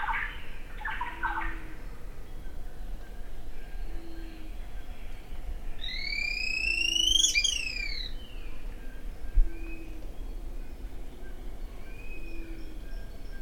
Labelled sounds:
White-crested Spadebill (Platyrinchus platyrhynchos)
- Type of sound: song